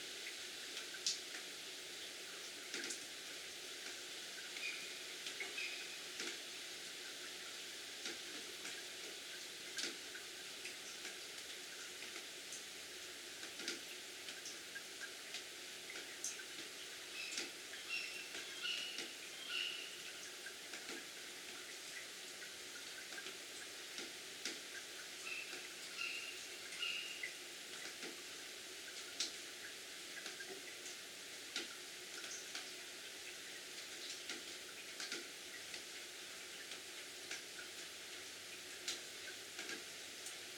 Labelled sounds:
Tawny Owl (Strix aluco)
- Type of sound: call